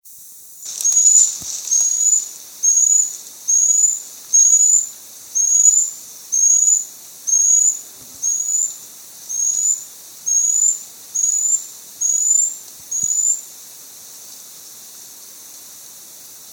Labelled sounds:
Moustached Puffbird (Malacoptila mystacalis)
- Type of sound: song
- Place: Santuario de Flora y Fauna Otún-Quimbaya, Pereira, Risaralda, Colombia
- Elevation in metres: 1700
- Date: 2013-07-27
- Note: Un individuo posado largo rato en una rama a mediana altura